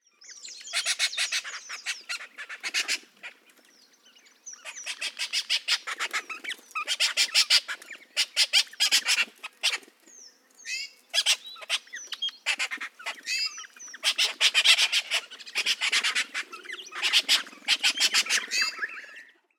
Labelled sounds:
Chestnut-crowned Babbler (Pomatostomus ruficeps)
- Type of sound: call
- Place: Gluepot, South Australia, Australia
- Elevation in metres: 70
- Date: 2016-08-31 08:30